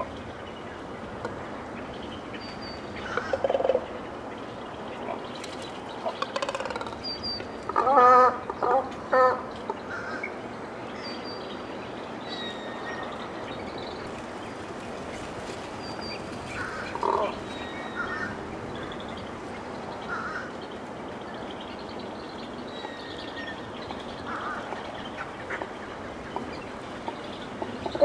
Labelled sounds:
Double-crested Cormorant (Nannopterum auritum)